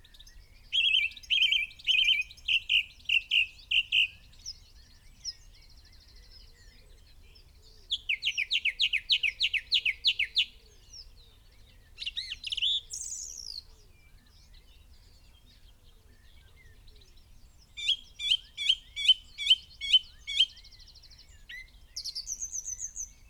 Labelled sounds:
Song Thrush (Turdus philomelos)
- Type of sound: song